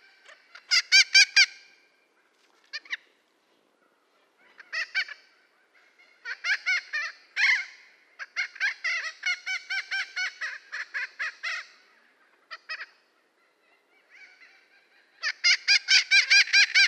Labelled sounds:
Thick-billed Parrot (Rhynchopsitta pachyrhyncha)
- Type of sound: call